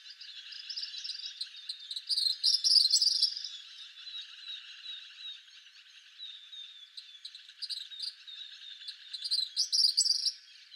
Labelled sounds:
Tropical Kingbird (Tyrannus melancholicus)
- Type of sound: dawn song